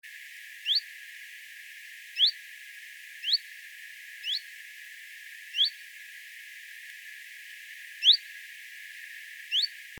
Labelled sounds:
Common Chiffchaff (Phylloscopus collybita)
- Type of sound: call
- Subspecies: caucasicus
- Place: Elbrusskiy rayon, Kabardino-Balkarskaya Republits, Russian Federation
- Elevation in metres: 1600
- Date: 2016-10-12 16:30